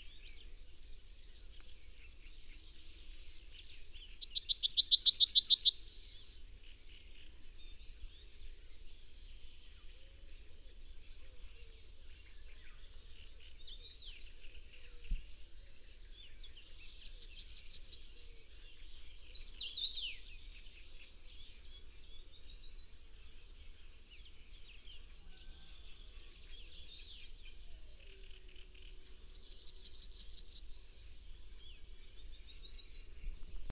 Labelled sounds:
Yellowhammer (Emberiza citrinella)
- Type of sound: song